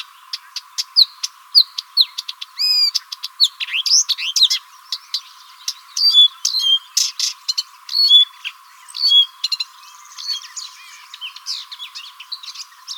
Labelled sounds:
Blyth's Reed Warbler (Acrocephalus dumetorum)
- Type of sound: song